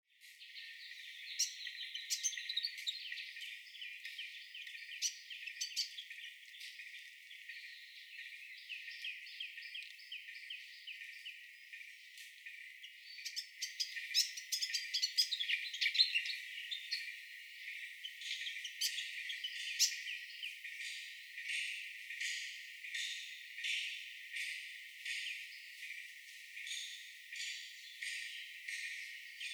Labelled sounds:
White-throated Fantail (Rhipidura albicollis)
- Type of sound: call
- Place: LAMB Hospital Bus Stop, Dinajpur, Rangpur Division, Bangladesh
- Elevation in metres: 2
- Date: 2015-08-09 12:00